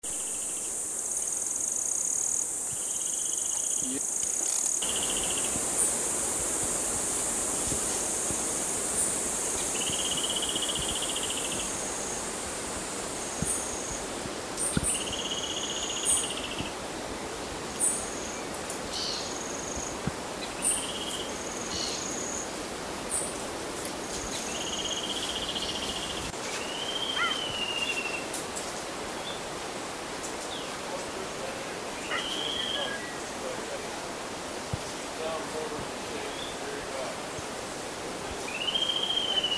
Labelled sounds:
Trilling Gnatwren (Ramphocaenus melanurus)
- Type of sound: song
- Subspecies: rufiventris
- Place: Parque Metropolitano, Panama City, Panama
- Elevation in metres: 200
- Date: 2009-01-17